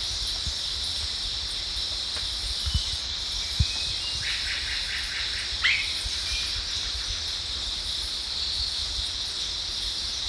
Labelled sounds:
Makira Honeyeater (Meliarchus sclateri)
- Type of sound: call